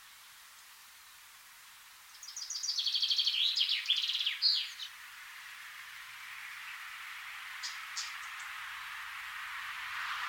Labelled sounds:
Common Chaffinch (Fringilla coelebs)
- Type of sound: song